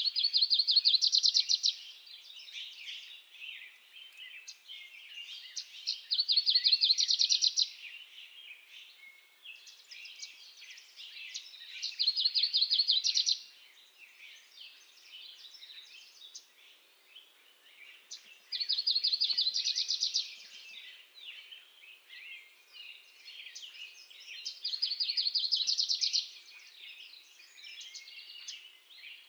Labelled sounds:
Grace's Warbler (Setophaga graciae)